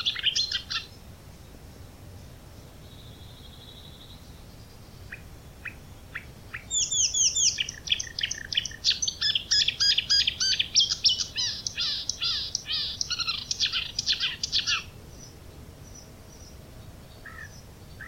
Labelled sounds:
Marsh Warbler (Acrocephalus palustris)
- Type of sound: song